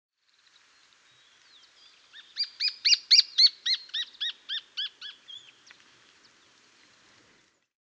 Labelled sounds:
Streak-fronted Thornbird (Phacellodomus striaticeps)
- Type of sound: song
- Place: Cuesta de Obispo road, Salta, Argentina
- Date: 2013-10-15 08:00